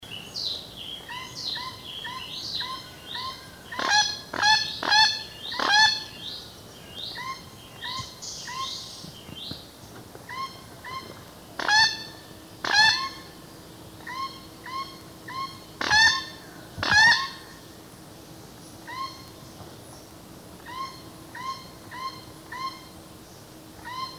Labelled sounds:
Plate-billed Mountain Toucan (Andigena laminirostris)
- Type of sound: call
- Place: Pichincha: Tandayapa ridge 3 km SSW Tandayapa, Ecuador
- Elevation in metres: 2300
- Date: 1997-12-27 8:00